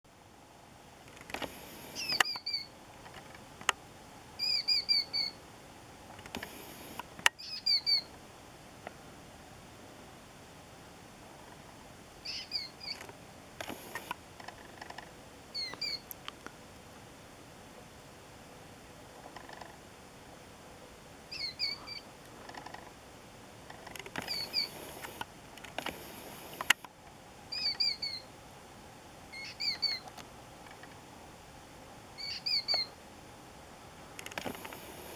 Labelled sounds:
Paramillo Tapaculo (Scytalopus canus)
- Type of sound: song
- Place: PNN TATAMÁ, Colombia
- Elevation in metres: 3600
- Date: 2013-07-23 06:00